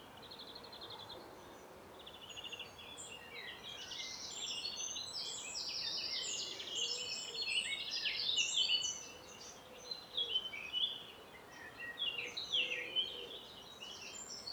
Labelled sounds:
Common Wood Pigeon (Columba palumbus)
- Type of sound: song